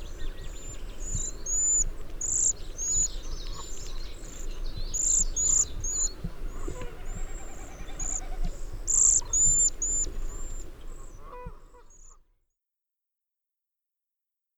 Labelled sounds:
Cedar Waxwing (Bombycilla cedrorum)
- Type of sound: call